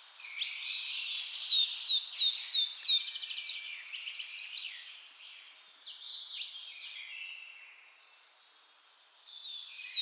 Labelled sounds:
Willow Tit (Poecile montanus)
- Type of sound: song